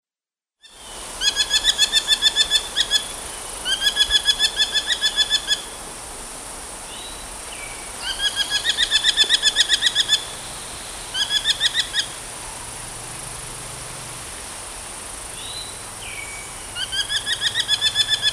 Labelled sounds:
Merlin (Falco columbarius)
- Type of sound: alarm call, call
- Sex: male
- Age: adult
- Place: Ipperwash Dunes NCC, Lambton County, Ontario, Canada
- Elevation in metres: 190
- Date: 2020-07-03 10:06
- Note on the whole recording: Probably a nest nearby as all of this started as we passed